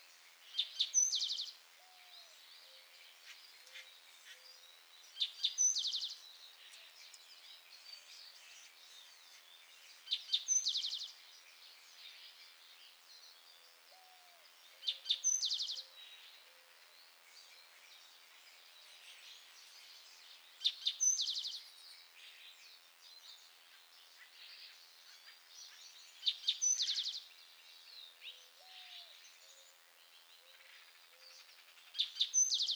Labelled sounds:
Spotted Towhee (Pipilo maculatus)
- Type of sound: song